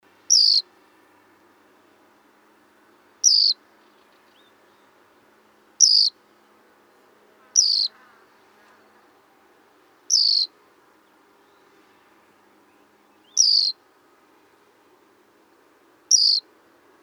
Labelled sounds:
Corn Bunting (Emberiza calandra)
- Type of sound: call
- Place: Bellaguarda, Les Solanes, Les Garrigues, Catalunya, Spain
- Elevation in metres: 650
- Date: 2014-06-23 10:33